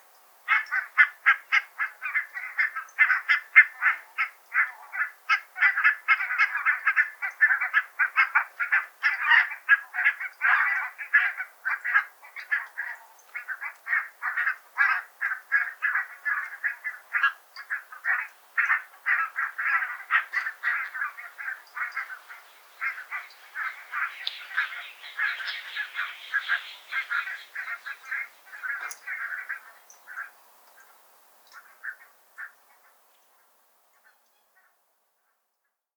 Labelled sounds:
Barnacle Goose (Branta leucopsis)